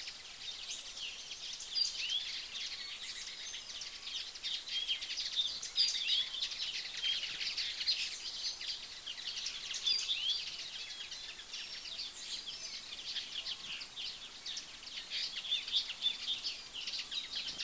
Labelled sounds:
Common Linnet (Linaria cannabina)